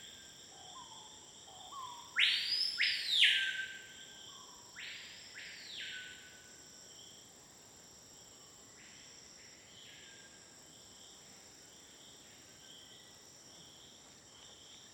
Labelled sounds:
Screaming Piha (Lipaugus vociferans)
- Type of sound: song
- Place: Roura, Arrondissement of Cayenne, French Guiana
- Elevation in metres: 300
- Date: 2022-11-08 10:00